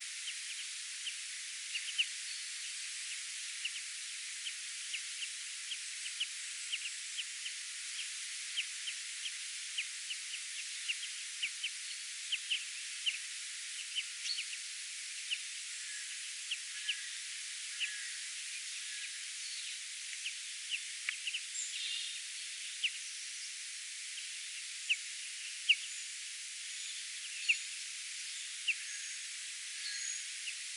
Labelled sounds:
Common Chaffinch (Fringilla coelebs)
- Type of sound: flight call
- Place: Siebentischwald, Augsburg, Bavarian Swabia, Bavaria, Germany
- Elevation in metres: 500
- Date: 2014-10-25 10:00